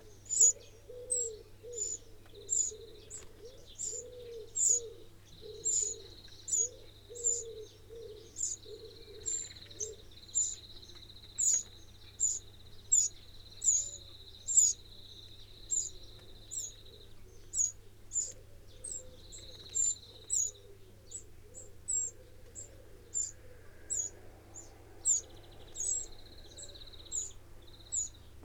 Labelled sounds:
Eurasian Wren (Troglodytes troglodytes)